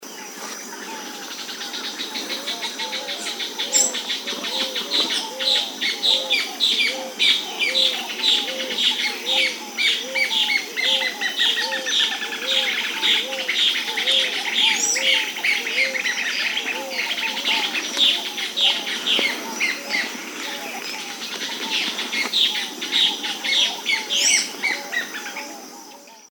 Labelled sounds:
Caatinga Cacholote (Pseudoseisura cristata)
- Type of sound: duet, song
- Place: Januária, Minas Gerais, Brazil
- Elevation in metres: 554
- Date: 2002-02-10 08:32
- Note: Left bank of Rio Sao Francisco. Riparian thickets and farmland